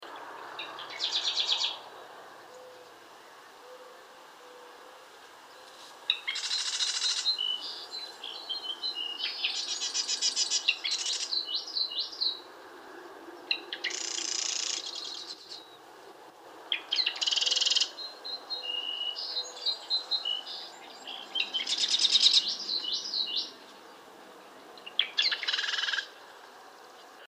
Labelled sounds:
Marsh Wren (Cistothorus palustris)
- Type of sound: song
- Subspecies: deserticola
- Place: Rio Hardy at Highway 4, Baja California, Mexico
- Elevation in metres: 10
- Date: 2021-04-26 09:12